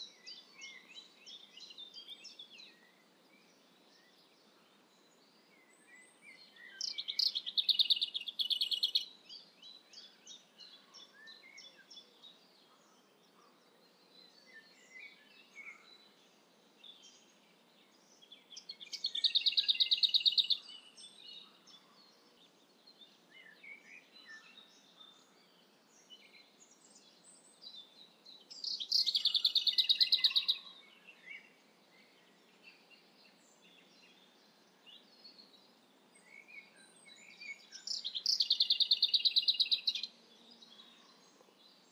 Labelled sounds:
Lesser Whitethroat (Curruca curruca)
- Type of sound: song